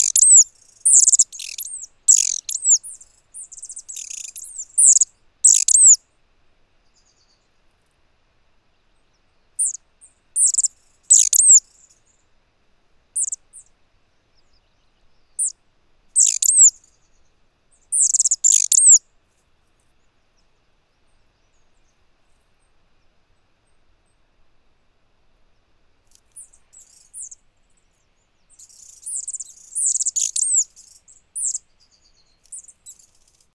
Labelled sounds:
Unstreaked Tit-Tyrant (Uromyias agraphia)
- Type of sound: call